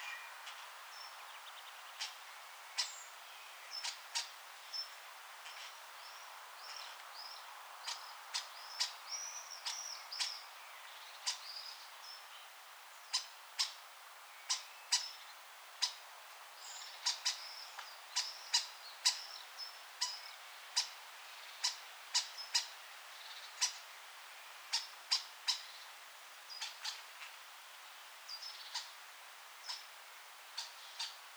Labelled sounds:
Common Starling (Sturnus vulgaris)
- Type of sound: call